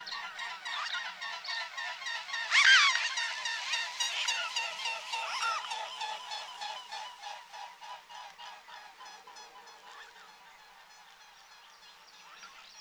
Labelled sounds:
Mute Swan (Cygnus olor)
- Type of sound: fly
- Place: Saint-Vigor-d'Ymonville, Seine-Maritime, Normandie, France
- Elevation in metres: 0
- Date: 2020-06-01 22:43
- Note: Tascam DR05 - Dodotronic AOL parabole